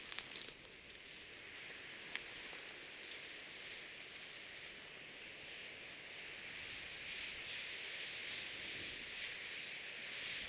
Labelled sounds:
Brown Accentor (Prunella fulvescens)
- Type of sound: flight call
- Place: Chandmani, Khovd, Mongolia
- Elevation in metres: 3400
- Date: 2022-08-28 10:00